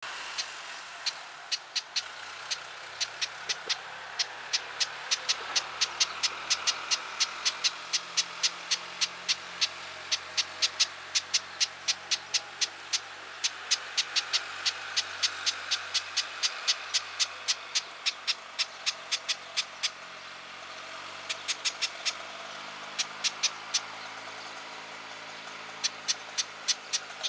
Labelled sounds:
Eastern Olivaceous Warbler (Iduna pallida)
- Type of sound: alarm call
- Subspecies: elaeica
- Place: Ayvalık, Turkey
- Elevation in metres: 50
- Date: 2008-06-17 07:30
- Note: Loud traffic noise filtered out. Alarm calls of an adult with a juvenile